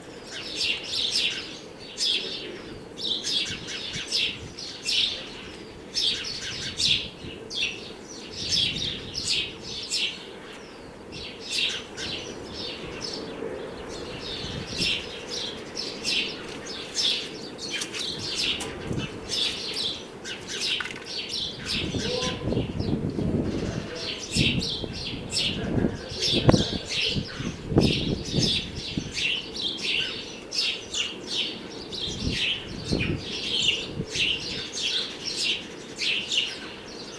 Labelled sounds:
House Sparrow (Passer domesticus)
- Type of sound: call